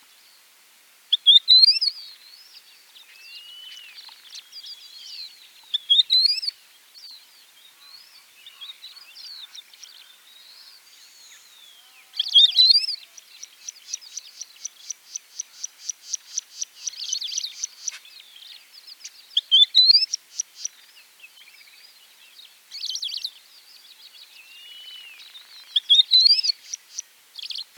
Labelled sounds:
Large-billed Lark (Galerida magnirostris)
- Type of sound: song